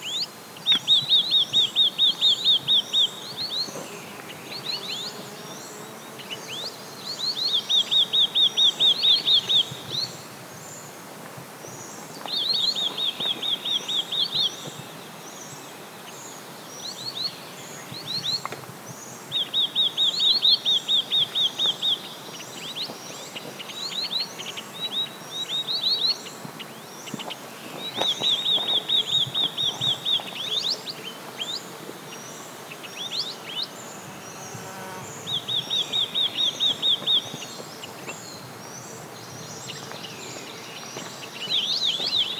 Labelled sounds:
Long-tailed Minivet (Pericrocotus ethologus)
- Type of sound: call